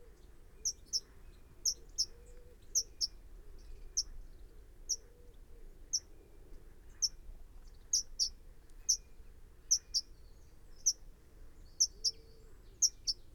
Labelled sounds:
Yellowhammer (Emberiza citrinella)
- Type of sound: call